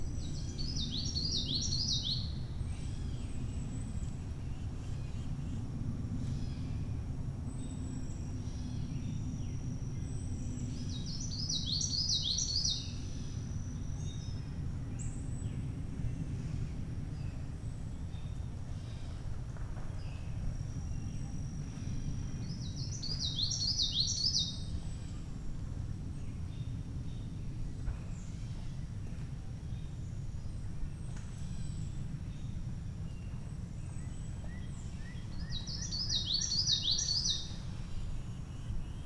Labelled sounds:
Common Yellowthroat (Geothlypis trichas)
- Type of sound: song
- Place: Marsh Creek State Park, Chester, Pennsylvania, United States
- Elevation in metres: 120
- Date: 2013-07-07 09:00
- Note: Countersinging males perched in dense undergrowth in mature deciduous forest at the edge of a large reservoir